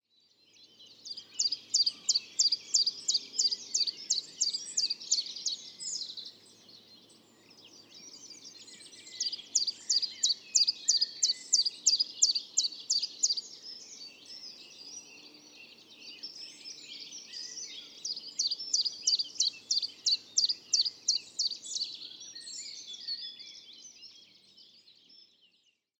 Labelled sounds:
Common Chiffchaff (Phylloscopus collybita)
- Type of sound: song
- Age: adult
- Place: Arrondissement de Vannes (near Peillac), Morbihan, Brittany, France
- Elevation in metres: 10
- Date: 2024-03-31 08:50